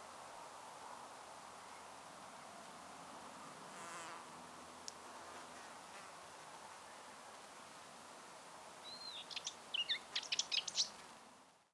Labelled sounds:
Eastern Subalpine Warbler (Curruca cantillans)
- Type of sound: song